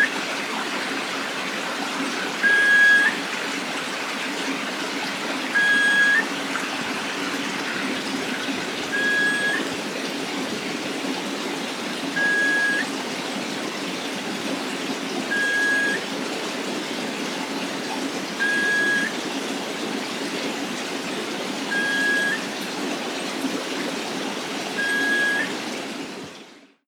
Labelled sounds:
Bicolored Antpitta (Grallaria rufocinerea)
- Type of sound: song